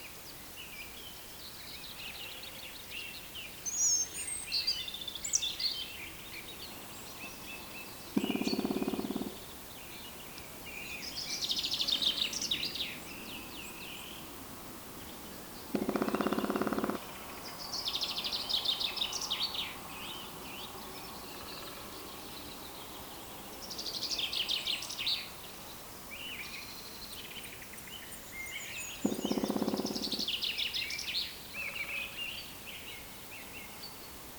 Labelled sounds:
Eurasian Three-toed Woodpecker (Picoides tridactylus)
- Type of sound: drumming